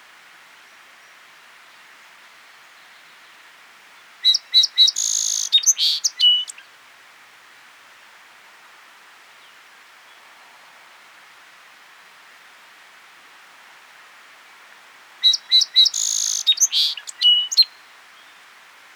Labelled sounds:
Song Sparrow (Melospiza melodia)
- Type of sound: song